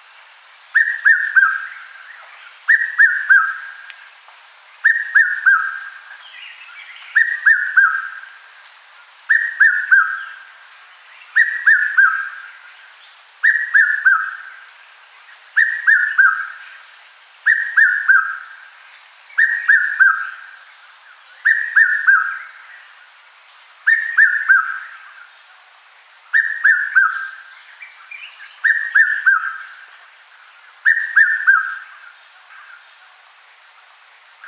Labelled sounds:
Red-chested Cuckoo (Cuculus solitarius)
- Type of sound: song